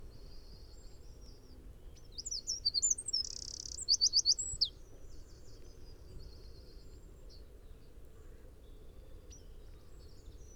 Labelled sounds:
Eurasian Wren (Troglodytes troglodytes)
- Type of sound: song
- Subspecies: troglodytes
- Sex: male
- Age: adult
- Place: Ryedale District (near Helperthorpe), North Yorkshire, England, United Kingdom
- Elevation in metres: 90
- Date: 2020-03-07 06:42
- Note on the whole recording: Wren song ... parabolic ... background noise ... rain